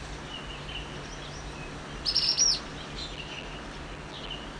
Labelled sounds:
Asian Palm Swift (Cypsiurus balasiensis)
- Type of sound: call
- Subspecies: infumatus
- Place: Ko Loi Public Park, Chiang Rai, Thailand
- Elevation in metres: 400
- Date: 2016-07-08 11:10
- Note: iPhone SE recording